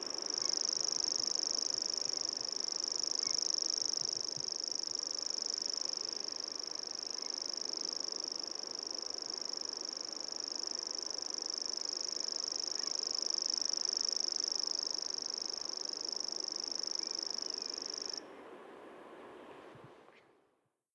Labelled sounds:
Common Grasshopper Warbler (Locustella naevia)
- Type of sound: song